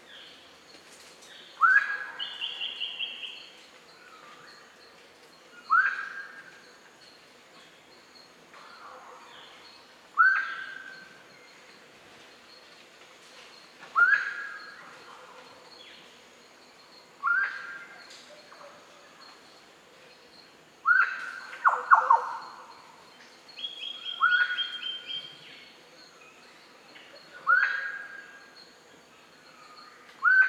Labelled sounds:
Hornbill Friarbird (Philemon yorki)
- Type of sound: call